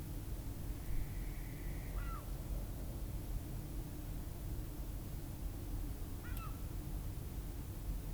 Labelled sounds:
European Herring Gull (Larus argentatus)
- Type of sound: nocturnal flight call
- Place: Angers, Maine-et-Loire, Pays de la Loire, France
- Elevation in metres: 40
- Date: 2020-04-26 01:36
- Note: not sure about which gull